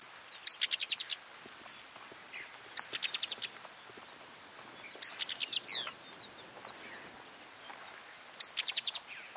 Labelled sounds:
Atlas Wheatear (Oenanthe seebohmi)
- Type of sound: alarm call
- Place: Oukaimeden, Morocco
- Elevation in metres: 2600
- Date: 2012-04-30 06:00